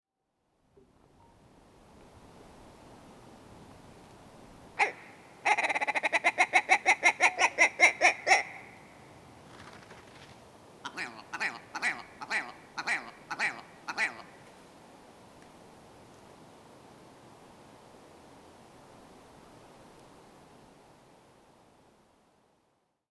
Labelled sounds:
Willow Ptarmigan (Lagopus lagopus)
- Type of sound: song
- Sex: male
- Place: unexact, Alutaguse Rural Municipality, Ida-Viru maakond, Estonia
- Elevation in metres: 50
- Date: 2023-04-29 03:30
- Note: Perhaps the first recording of the species in Estonia